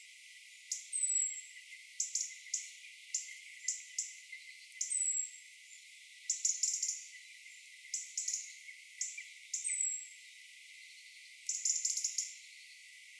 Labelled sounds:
European Robin (Erithacus rubecula)
- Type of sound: alarm call